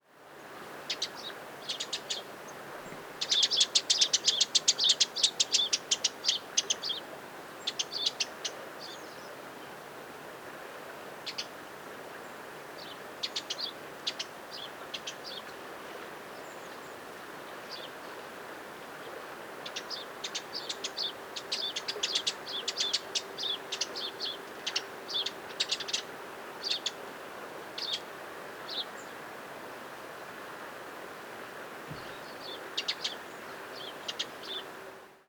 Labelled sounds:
Eurasian Tree Sparrow (Passer montanus)
- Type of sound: call
- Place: Kallaste, Tartu maakond, Estonia
- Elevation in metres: 40
- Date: 2023-11-05 09:00